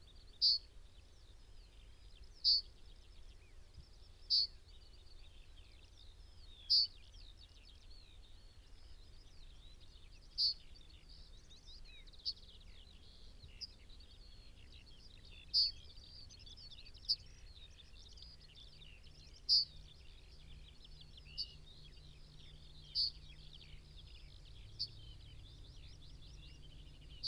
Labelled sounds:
Yellowhammer (Emberiza citrinella)
- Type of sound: call